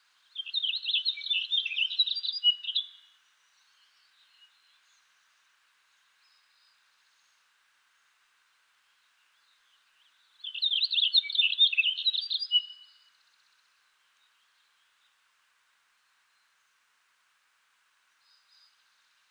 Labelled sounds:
Cassin's Finch (Haemorhous cassinii)
- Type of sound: song